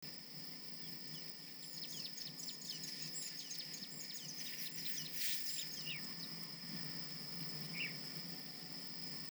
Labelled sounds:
Long-tailed Reed Finch (Donacospiza albifrons)
- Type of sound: song
- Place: Ponta Grossa, Paraná, Brazil
- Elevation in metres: 850
- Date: 2023-03-07 07:00